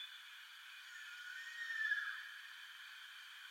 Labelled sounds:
Brown Wood Owl (Strix leptogrammica)
- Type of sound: alarm call
- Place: Bukit Fraser, Raub, Pahang, Malaysia
- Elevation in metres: 1300
- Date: 2022-12-10 06:30